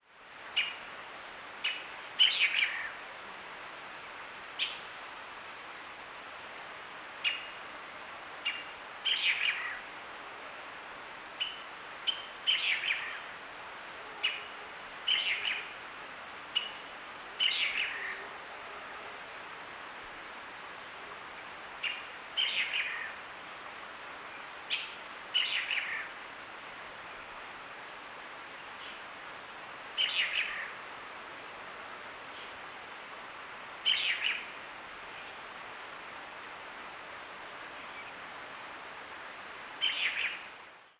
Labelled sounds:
Mauritius Bulbul (Hypsipetes olivaceus)
- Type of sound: call
- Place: Black River Gorges National Park, Savanne District, Mauritius
- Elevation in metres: 700
- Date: 2017-10-05 13:30